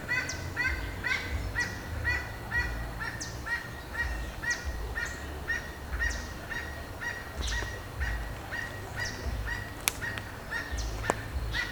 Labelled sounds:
White-throated Toucanet (Aulacorhynchus albivitta)
- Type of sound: call